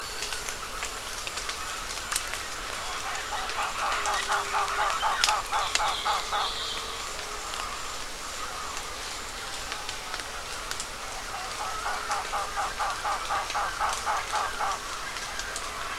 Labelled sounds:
Elegant Trogon (Trogon elegans)
- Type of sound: song
- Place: Rancho Cielito, Tamaulipas, Mexico
- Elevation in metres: 100
- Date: 2000-06-03 10:00
- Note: ID certainty 100%. (Archiv. tape 102 side B track 7 seq. A)